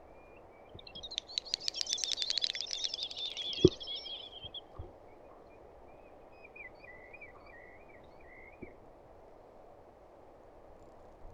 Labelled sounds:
Great Snipe (Gallinago media)
- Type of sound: song